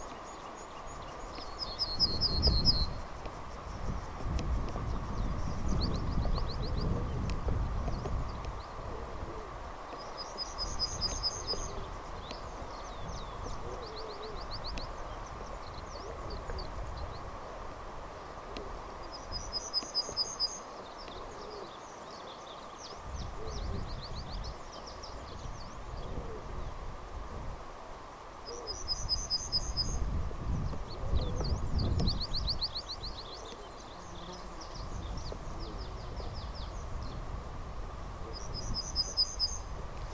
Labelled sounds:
Pine Bunting (Emberiza leucocephalos)
- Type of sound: song